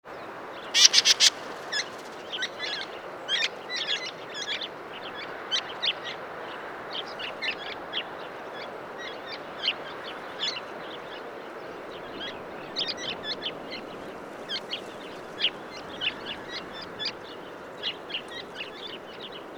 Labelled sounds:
White-browed Woodswallow (Artamus superciliosus)
- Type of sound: call
- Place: near Deniliquin, Australia
- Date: 2011-12-19 19:26